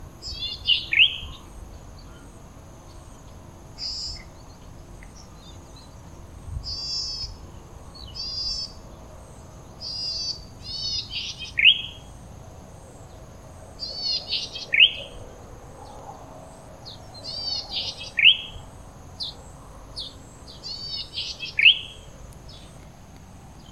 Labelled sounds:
Golden-headed Cisticola (Cisticola exilis)
- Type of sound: song
- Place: Tambon Ban Pao, Amphoe Mueang Lampang, Chang Wat Lampang, Thailand
- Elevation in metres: 280
- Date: 2020-08-03 16:00